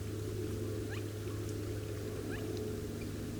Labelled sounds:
Spotted Crake (Porzana porzana)
- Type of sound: call
- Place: Buxières-sous-les-Côtes, Meuse, Grand Est, France
- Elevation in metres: 220
- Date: 2020-09-04 19:30